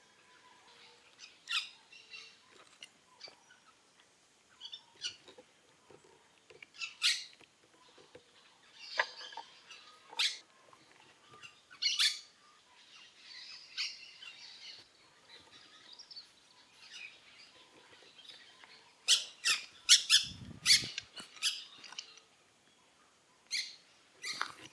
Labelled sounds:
Santarem Parakeet (Pyrrhura amazonum)
- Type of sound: call
- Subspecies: snethlageae
- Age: adult
- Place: Condomínio Tucunaré, Sinop-Mato Grosso, Brazil
- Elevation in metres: 320
- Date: 2022-09-17 16:50
- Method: in the hand